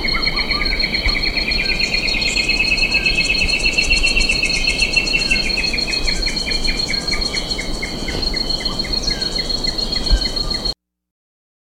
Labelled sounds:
Tyrannine Woodcreeper (Dendrocincla tyrannina)